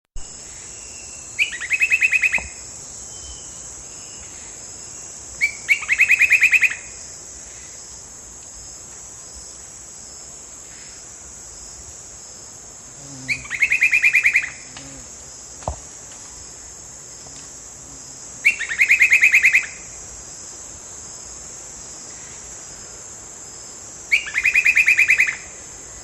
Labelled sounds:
Brown-rumped Foliage-gleaner (Automolus melanopezus)
- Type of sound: song
- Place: Cocha Cashu, Madre de Dios, Peru
- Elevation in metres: 250
- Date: 2003-04-13